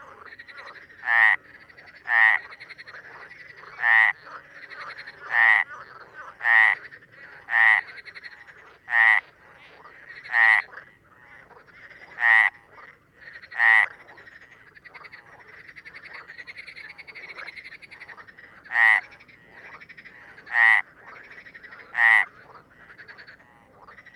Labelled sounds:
Mediterranean Tree Frog (Hyla meridionalis)
- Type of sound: advertisement call